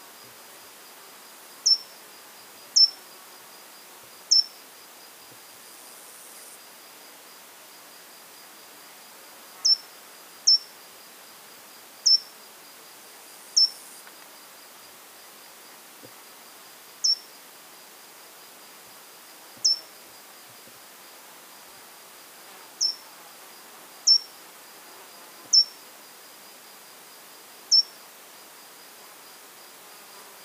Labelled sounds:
Short-toed Treecreeper (Certhia brachydactyla)
- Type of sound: call